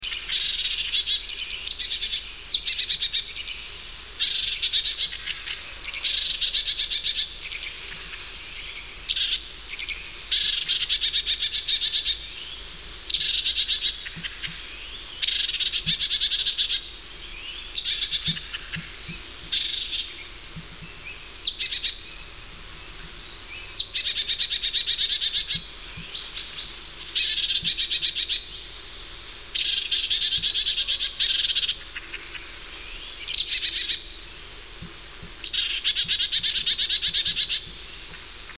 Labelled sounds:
Marsh Tit (Poecile palustris)
- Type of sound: call
- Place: Takenetorp, Högboda, Värmland, Sweden
- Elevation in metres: 20
- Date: 1991-07-30 07:10